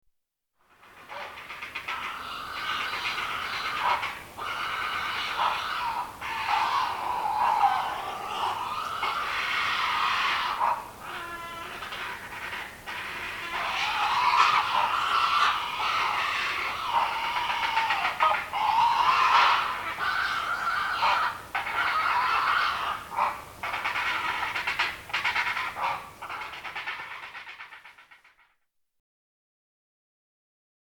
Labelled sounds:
Grey Heron (Ardea cinerea)
- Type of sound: call
- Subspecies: cinerea
- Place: Broadford, Isle of Skye, Scotland, United Kingdom
- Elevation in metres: 10
- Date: 2002-08-12 07:00
- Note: A group of nearly fully fledged juveniles at the nest site